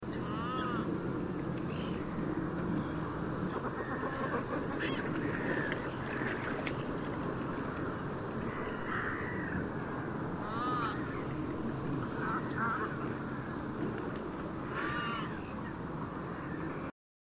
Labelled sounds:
Great Cormorant (Phalacrocorax carbo)
- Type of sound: call
- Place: Lapeyrouse, Ain, Auvergne-Rhône-Alpes, France
- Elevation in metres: 280
- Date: 2020-01-11 09:00